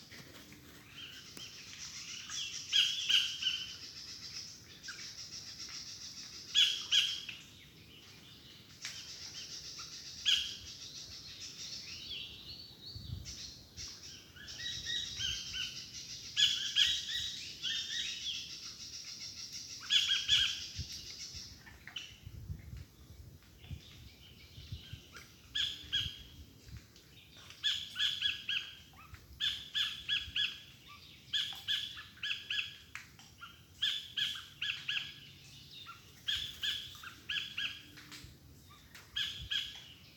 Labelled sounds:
Torresian Kingfisher (Todiramphus sordidus)
- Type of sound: call
- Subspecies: sordidus
- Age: adult
- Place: East Point, Darwin Municipality, Northern Territory, Australia
- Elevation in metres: 20
- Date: 2021-10-10 13:20
- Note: calls from two different birds